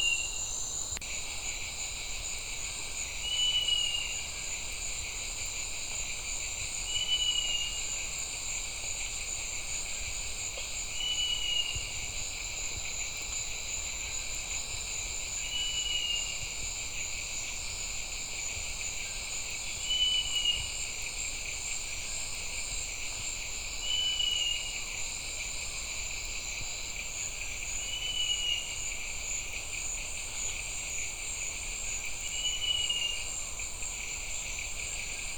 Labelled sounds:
Collared Gnatwren (Microbates collaris)
- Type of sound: song